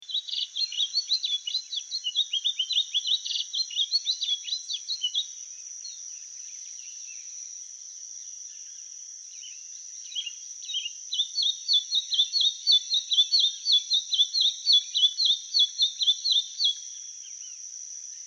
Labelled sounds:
Olive-crowned Yellowthroat (Geothlypis semiflava)
- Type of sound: song
- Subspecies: bairdi
- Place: Two tanks road, Chiriqui Grande, Panama
- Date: 2015-03-05 08:00